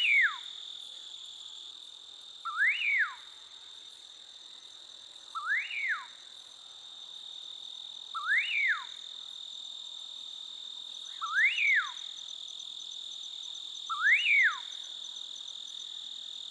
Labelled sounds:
Pauraque (Nyctidromus albicollis)
- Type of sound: song